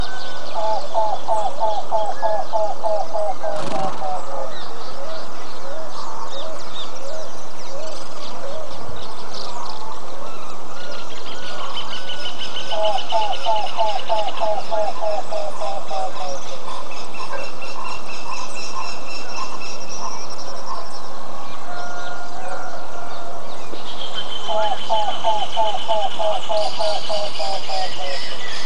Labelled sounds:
Dark-billed Cuckoo (Coccyzus melacoryphus)
- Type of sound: song
- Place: Petrolândia, Santa Catarina, Brazil
- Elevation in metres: 900
- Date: 2010-12-12 08:49